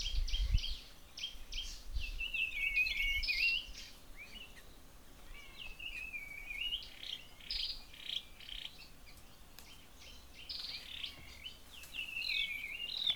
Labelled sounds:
Brown-cheeked Fulvetta (Alcippe poioicephala)